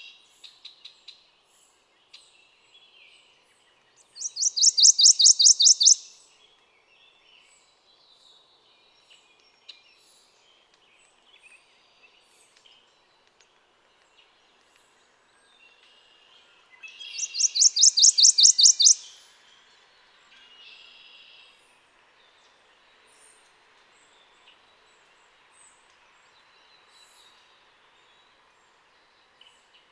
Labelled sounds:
Prothonotary Warbler (Protonotaria citrea)